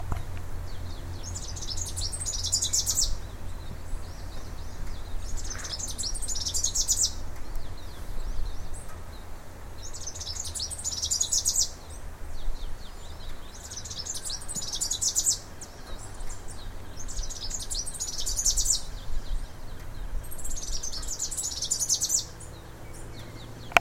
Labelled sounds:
Citrine Warbler (Myiothlypis luteoviridis)
- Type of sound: song
- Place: Acanama, Loja, Ecuador
- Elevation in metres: 3300
- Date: 2015-02-06 07:00